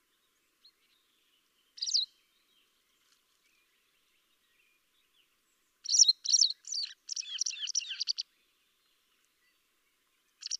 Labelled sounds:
White Wagtail (Motacilla alba)